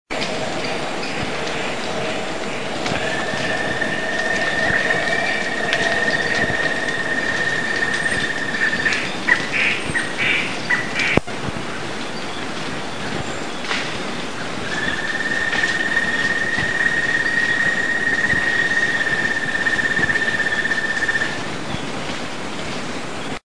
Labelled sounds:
White-necked Puffbird (Notharchus hyperrhynchus)
- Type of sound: song
- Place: Tucuruí dam, right margin of the lake, state of Pará, Brazil
- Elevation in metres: 50
- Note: not seen, in canopy of land forest